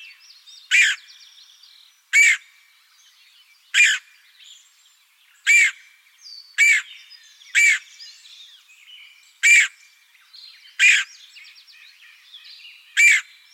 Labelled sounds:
Red-headed Woodpecker (Melanerpes erythrocephalus)
- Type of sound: call